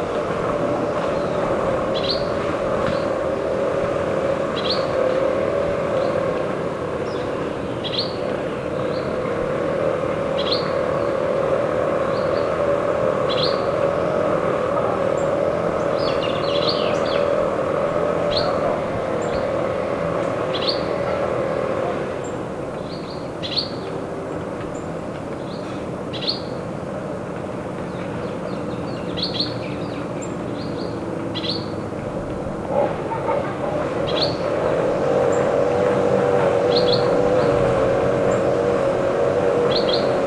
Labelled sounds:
Yellow-throated Euphonia (Euphonia hirundinacea)
- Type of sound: call